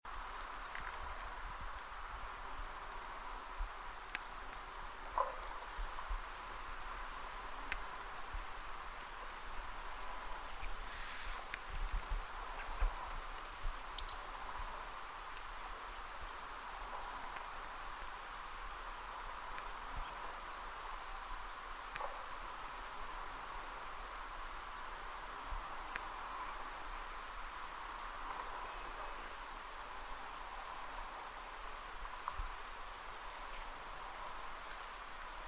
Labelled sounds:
MacGillivray's Warbler (Geothlypis tolmiei)
- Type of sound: begging call, call, adult male contact calls, fledgling begging calls and contact calls
- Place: 12 km south of Mesachie Lake, Vancouver Island, BC, Canada
- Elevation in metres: 300
- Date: 2012-08-02 08:01